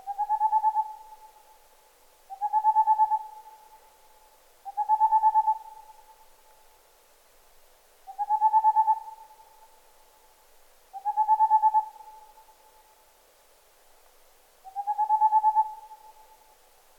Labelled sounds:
Boreal Owl (Aegolius funereus)
- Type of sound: song